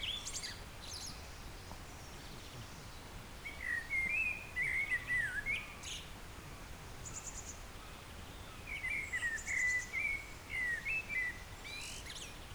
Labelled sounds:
Common Blackbird (Turdus merula)
- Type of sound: song